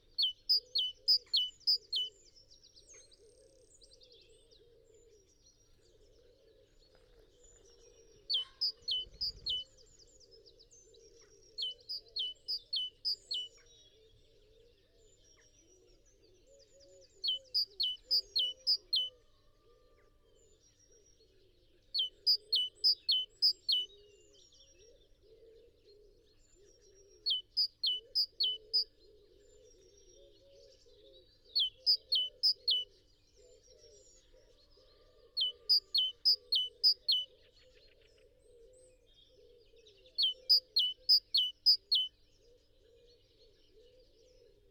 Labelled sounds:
Great Tit (Parus major)
- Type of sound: song